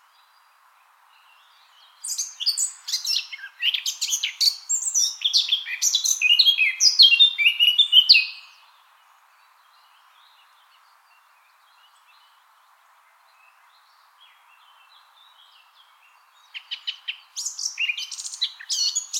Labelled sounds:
Eurasian Blackcap (Sylvia atricapilla)
- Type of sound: song